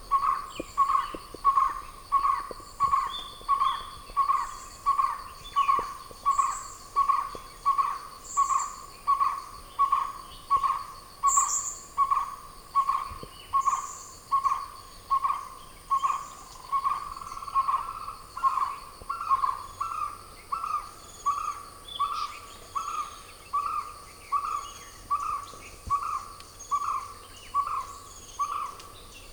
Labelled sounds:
White-cheeked Barbet (Psilopogon viridis)
- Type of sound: call, duet
- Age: adult
- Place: Wayanad (near Tholpetty), Wayanad, Kerala, India
- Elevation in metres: 850
- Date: 2022-11-15 16:00